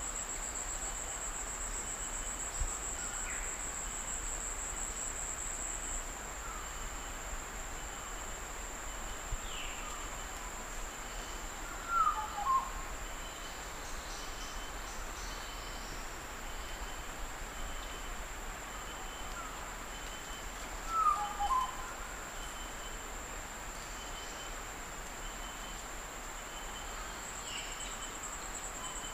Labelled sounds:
Sao Tome Oriole (Oriolus crassirostris)
- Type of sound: song